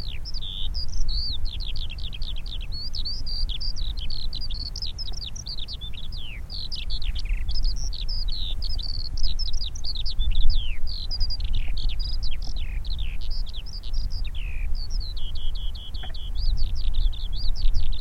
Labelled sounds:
Eurasian Skylark (Alauda arvensis)
- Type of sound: song